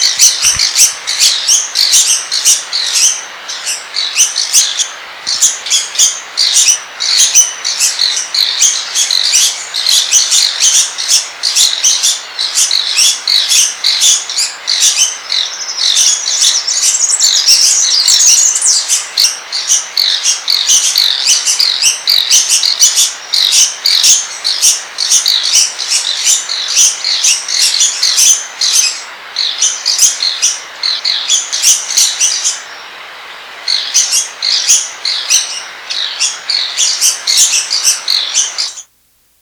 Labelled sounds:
Crested Ant Tanager (Habia cristata)
- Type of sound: call